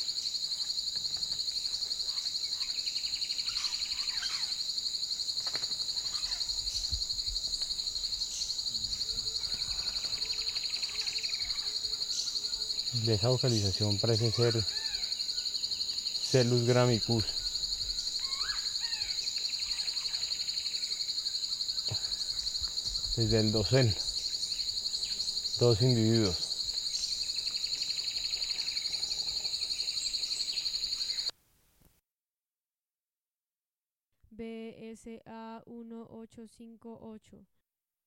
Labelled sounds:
Scaly-breasted Woodpecker (Celeus grammicus)
- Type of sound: song